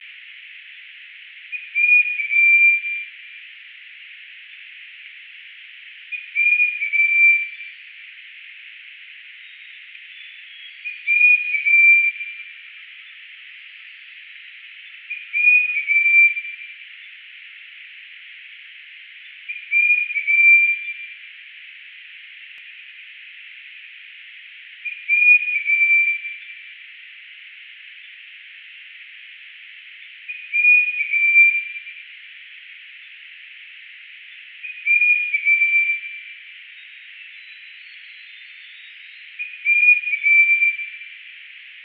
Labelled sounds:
Rusty-breasted Wren-Babbler (Gypsophila rufipectus)
- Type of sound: song
- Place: Kutapanjang, Kabupaten Gayo Lues, Aceh, Indonesia
- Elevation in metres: 2000
- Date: 2017-04-21 10:53
- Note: Same individual as XC396596. Song after tape play-back. Recording equipment: Marantz PMD-661 mkIII / Sennheiser ME 67 Recording modified with Audacity 2.2.0: - normalized (-0.50 dB) - high pass filter (2000 Hz / rolloff 48 dB) - low pass filter (3000 Hz / rolloff 48 dB) - fade in /fade out